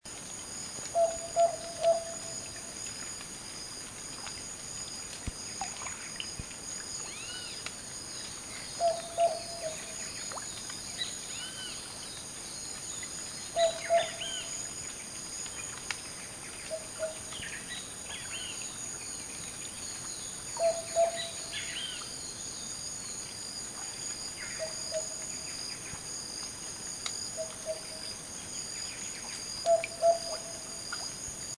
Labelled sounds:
Sungrebe (Heliornis fulica)
- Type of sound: song
- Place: Monte Alegre, State of Pará, Brazil
- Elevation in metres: 70
- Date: 2009-03-23 06:30
- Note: varzea forest